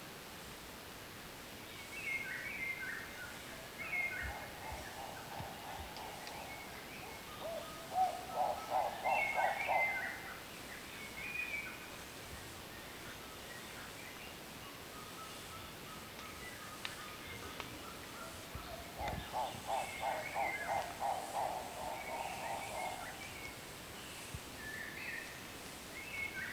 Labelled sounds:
Livingstone's Turaco (Tauraco livingstonii)
- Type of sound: song